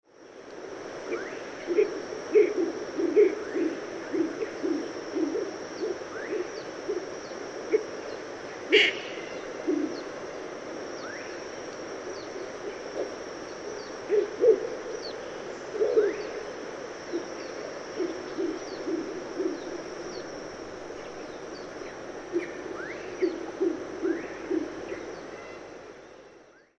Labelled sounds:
Barking Imperial Pigeon (Ducula latrans)
- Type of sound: call, song
- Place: Vunisea - Namara Road, Kadavu, Fiji
- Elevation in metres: 100
- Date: 2012-06-28 14:47
- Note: Natural vocalisation. Song and calls from at least three birds sitting in top strata of secondary forest. Recording Equipment: Telinga Pro 7 Stereo Dat Mic, Sound Devices 702